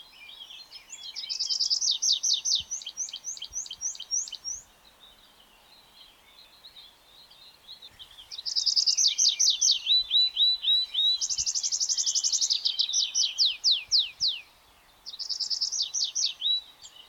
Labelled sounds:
Tree Pipit (Anthus trivialis)
- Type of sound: song